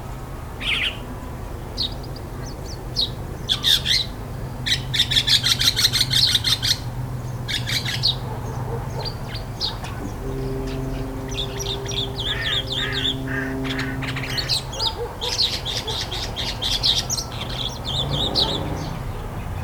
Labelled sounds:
Daurian Starling (Agropsar sturninus)